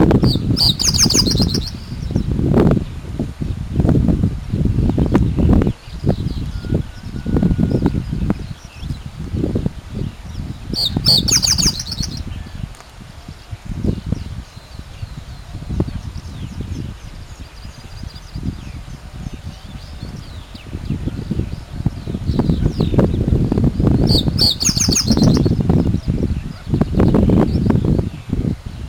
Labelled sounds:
Common Reed Bunting (Emberiza schoeniclus)
- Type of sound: song